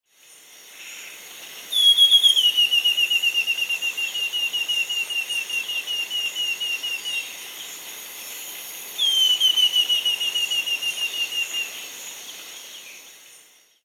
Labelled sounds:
Cinnamon Becard (Pachyramphus cinnamomeus)
- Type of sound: song
- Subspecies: cinnamomeus
- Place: Esmeraldas: Playa de Oro, village and vicinity, Río Santiago, Ecuador
- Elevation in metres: 60
- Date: 1997-04-16